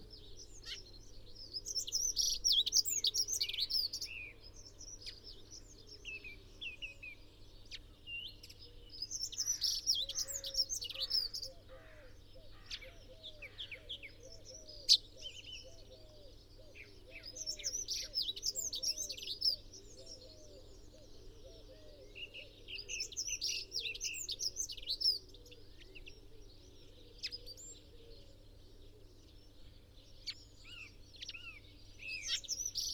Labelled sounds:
Dunnock (Prunella modularis)
- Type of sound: song
- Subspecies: modularis
- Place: Ryedale District (near Helperthorpe), North Yorkshire, England, United Kingdom
- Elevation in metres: 80
- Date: 2022-03-06 07:04